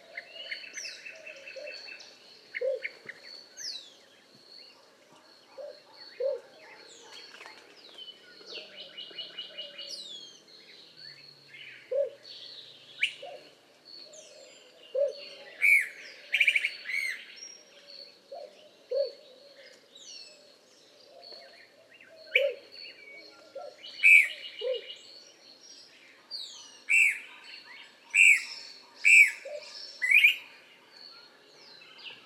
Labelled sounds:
Russet-crowned Motmot (Momotus mexicanus)
- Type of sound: call